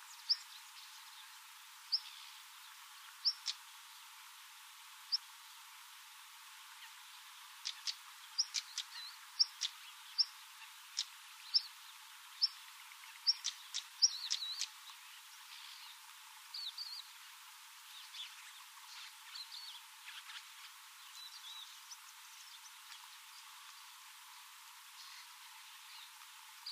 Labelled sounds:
European Stonechat (Saxicola rubicola)